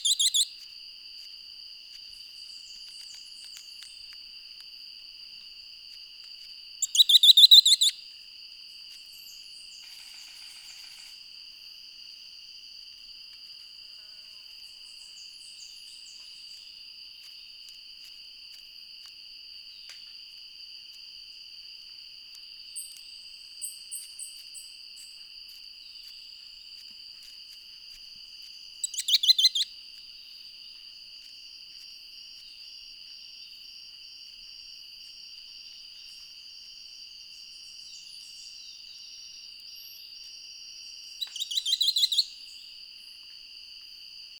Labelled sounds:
Wedge-billed Woodcreeper (Glyphorynchus spirurus)
- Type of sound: song